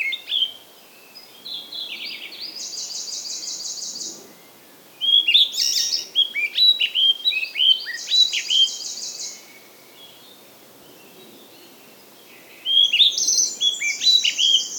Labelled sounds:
Green-backed Flycatcher (Ficedula elisae)
- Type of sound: song